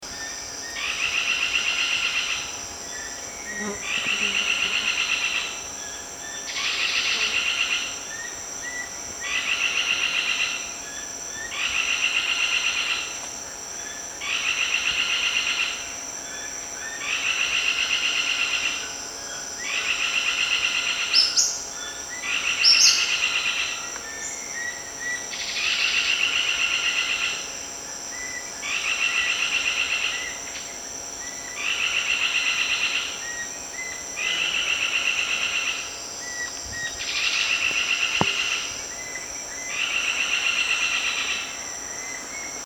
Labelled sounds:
Para Foliage-gleaner (Automolus paraensis)
- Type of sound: song
- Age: adult
- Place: Reserva Biologica do Gurupi, Brazil
- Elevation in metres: 190
- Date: 2019-12-03 07:00